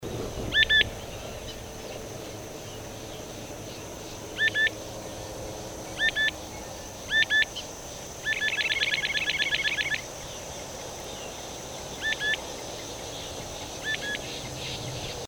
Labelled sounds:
Pied Plover (Hoploxypterus cayanus)
- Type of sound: call
- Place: Playón Rio Orteguaza - Vereda Canelos, Colombia
- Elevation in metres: 240
- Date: 2021-12-29 15:00